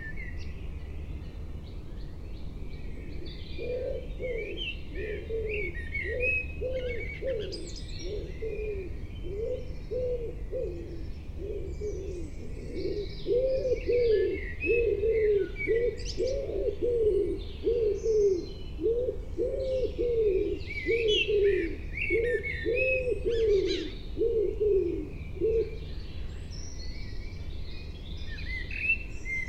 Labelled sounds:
Common Wood Pigeon (Columba palumbus)
- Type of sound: song